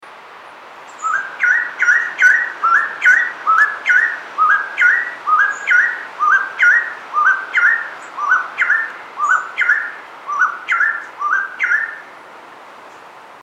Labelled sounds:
Black-breasted Wood Quail (Odontophorus leucolaemus)
- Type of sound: song
- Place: Crandell Reserve, Monteverde, Puntarenas, Costa Rica
- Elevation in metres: 1500
- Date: 2019-02-09